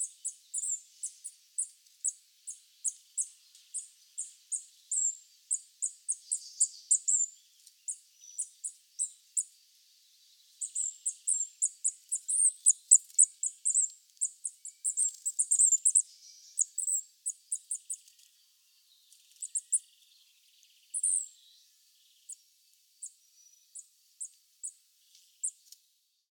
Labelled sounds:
Madeira Firecrest (Regulus madeirensis)